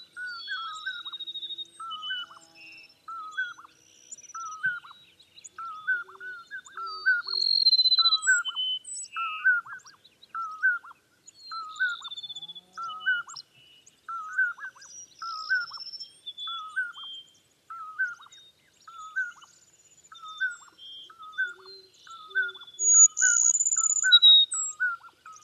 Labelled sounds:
Cassin's Sparrow (Peucaea cassinii)
- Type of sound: song